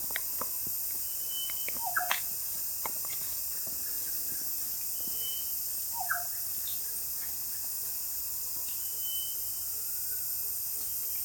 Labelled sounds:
Western Oriole (Oriolus brachyrynchus)
- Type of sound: song
- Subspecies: brachyrynchus
- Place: Atewa Range, Ghana
- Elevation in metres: 600
- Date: 2021-10-29 10:30